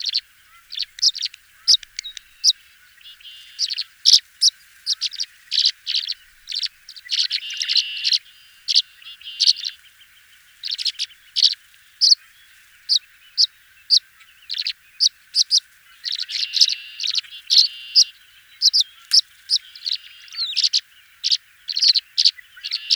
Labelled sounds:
Tree Swallow (Tachycineta bicolor)
- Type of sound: song